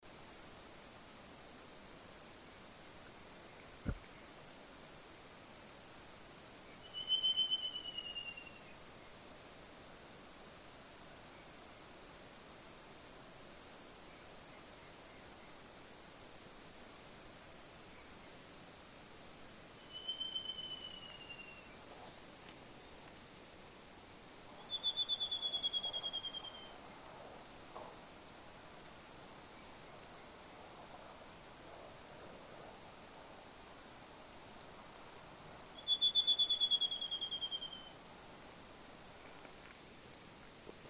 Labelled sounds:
Slaty-crowned Antpitta (Grallaricula nana)
- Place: Jardín, Antioquia. Road to Riosucio, Colombia
- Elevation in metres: 3050
- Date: 2010-04-16 9:40